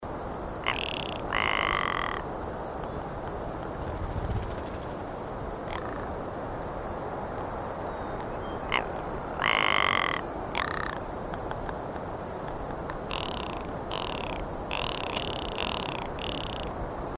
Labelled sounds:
Rock Ptarmigan (Lagopus muta)
- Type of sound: call
- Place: Herron Glacier, United States
- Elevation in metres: 1115
- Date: 2011-07-23
- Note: At 3.7 seconds into the record wingbeats are also audible